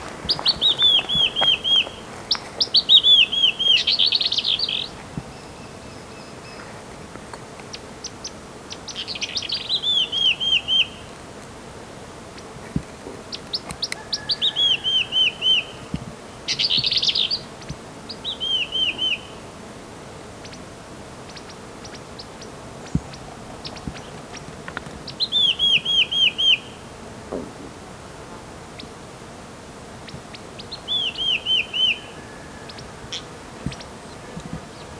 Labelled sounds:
Western Rock Nuthatch (Sitta neumayer)
- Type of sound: call, song
- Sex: female, male
- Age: adult
- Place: Cambazli, Silifke, Mersin, Turkey
- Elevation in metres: 950
- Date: 2023-05-05 06:30